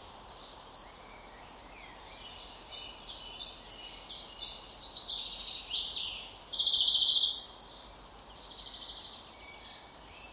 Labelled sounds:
Western Bonelli's Warbler (Phylloscopus bonelli)
- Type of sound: song